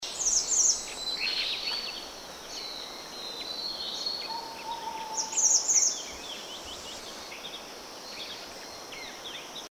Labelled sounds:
Short-billed Minivet (Pericrocotus brevirostris)
- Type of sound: call
- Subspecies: brevirostris
- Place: Tingtibi, Zhemgang, Bhutan
- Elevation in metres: 550
- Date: 2012-11-12 10:00
- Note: Several birds moving through the canopy